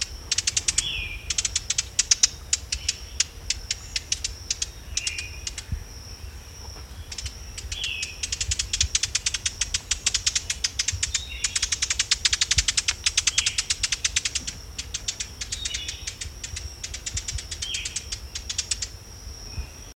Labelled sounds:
Grey-breasted Wood Wren (Henicorhina leucophrys)
- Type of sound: call